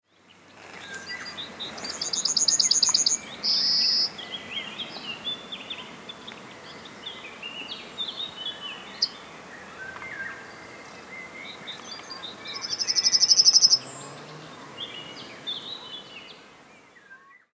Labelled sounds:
Yellowhammer (Emberiza citrinella)
- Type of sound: call, song
- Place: Naturpark Stromberg-Heuchelberg, Baden-Württemberg, Germany
- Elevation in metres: 320
- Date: 2015-04-29
- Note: Perched on tree. Orchard between fields and forest. Early evening